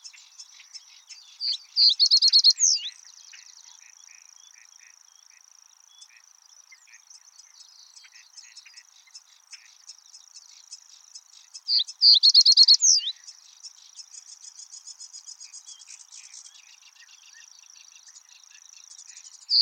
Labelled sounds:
Common Reed Bunting (Emberiza schoeniclus)
- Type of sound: song